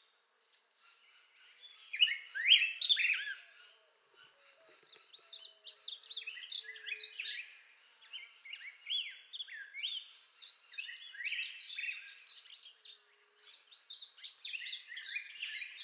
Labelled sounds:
Yellow Grosbeak (Pheucticus chrysopeplus)